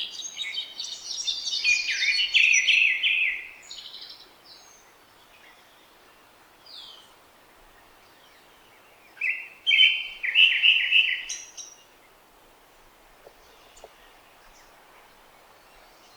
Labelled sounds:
Black Thrush (Turdus infuscatus)
- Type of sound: song